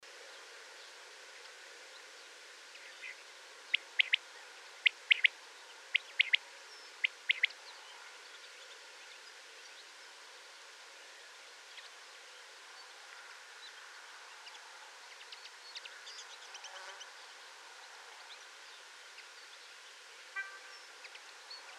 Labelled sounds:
Common Quail (Coturnix coturnix)
- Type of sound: song
- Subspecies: coturnix
- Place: Kelling (The Hard), Norfolk, England, United Kingdom
- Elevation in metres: 20
- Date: 2021-07-20 06:54